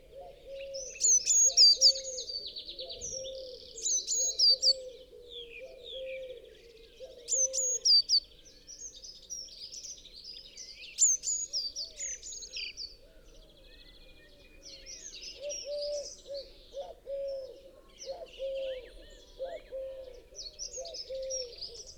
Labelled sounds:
Eurasian Blue Tit (Cyanistes caeruleus)
- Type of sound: song